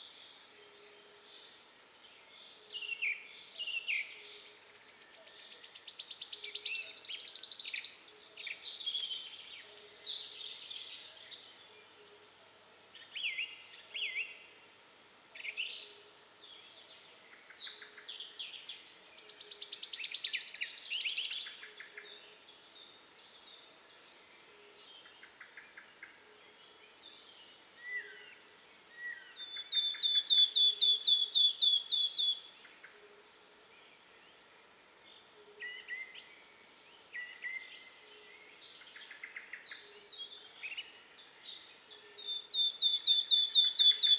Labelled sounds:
Wood Warbler (Phylloscopus sibilatrix)
- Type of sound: song